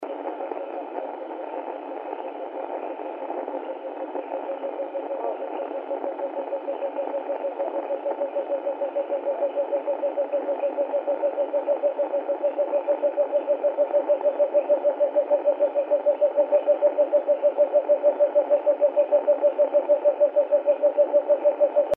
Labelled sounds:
Tawny-bellied Screech Owl (Megascops watsonii)
- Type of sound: song
- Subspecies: watsonii
- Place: Yuturi Lodge, Orellana, Ecuador
- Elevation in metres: 220
- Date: 2001-04-14 00:00